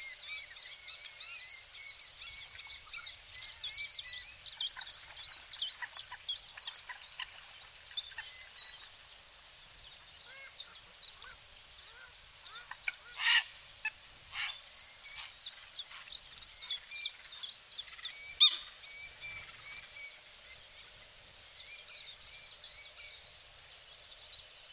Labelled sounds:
Common Chiffchaff (Phylloscopus collybita)